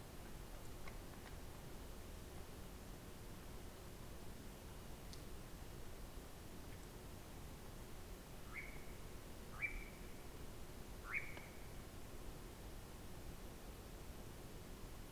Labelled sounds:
European Nightjar (Caprimulgus europaeus)